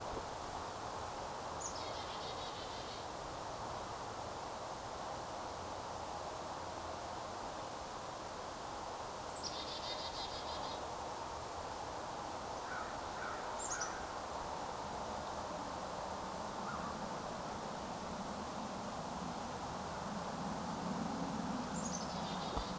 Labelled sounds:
Carolina Chickadee (Poecile carolinensis)
- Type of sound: call
- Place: Tredyffrin Township (near Wayne), Chester County, Pennsylvania, United States
- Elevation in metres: 50
- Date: 2017-01-16 12:52